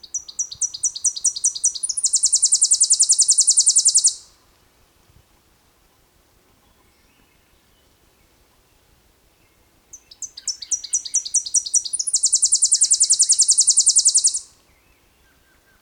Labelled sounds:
Tennessee Warbler (Leiothlypis peregrina)
- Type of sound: song